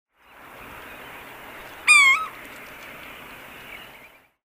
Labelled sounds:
Willet (Tringa semipalmata)
- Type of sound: call
- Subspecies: inornata
- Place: J Street Marina, Chula Vista, San Diego Co, California, United States
- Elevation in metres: 0
- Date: 2019-07-05 06:33